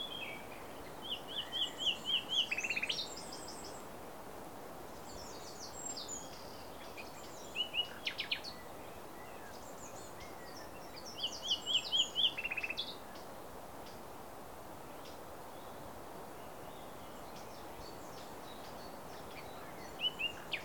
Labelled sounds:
Common Nightingale (Luscinia megarhynchos)
- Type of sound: song
- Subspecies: megarhynchos
- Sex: male
- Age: adult
- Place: Malvern Hills District (near Earl's Croome), Worcestershire, England, United Kingdom
- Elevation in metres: 20
- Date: 2022-04-20 11:00
- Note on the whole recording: +6 gain applied to this recording of a male Common Nightingale singing on territory at an established breeding location where they are just about hanging on! The bird sang mostly from scrub cover about a meter from the ground. In the backgoung Wren And Chiffchaff sing and a Blackcap can be heard tacking